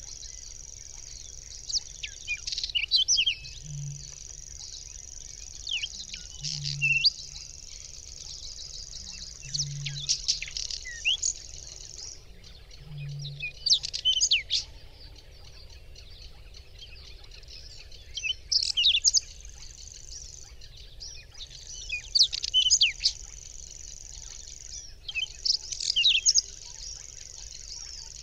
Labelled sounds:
Whinchat (Saxicola rubetra)
- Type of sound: song